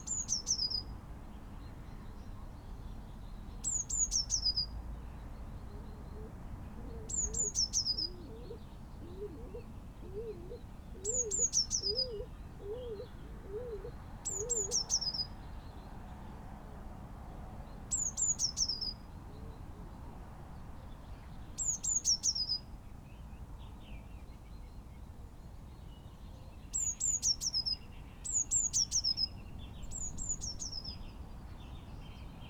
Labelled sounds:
Eurasian Blue Tit (Cyanistes caeruleus)